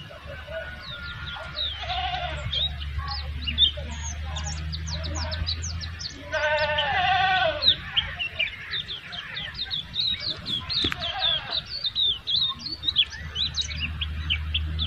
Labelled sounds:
Pale White-eye (Zosterops flavilateralis)